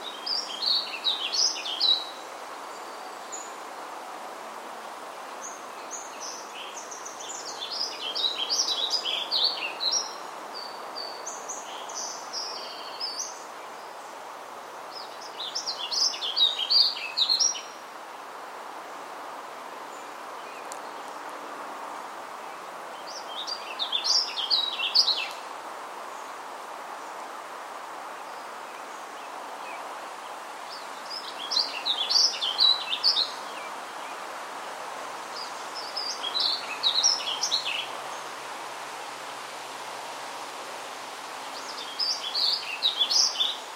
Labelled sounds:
Warbling Vireo (Vireo gilvus)
- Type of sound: song